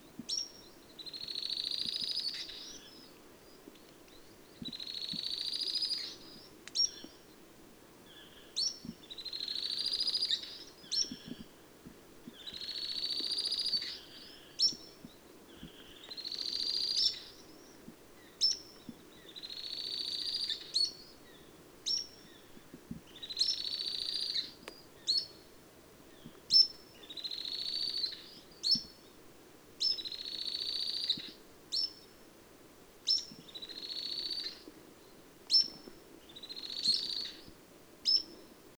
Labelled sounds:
White-chinned Thistletail (Asthenes fuliginosa)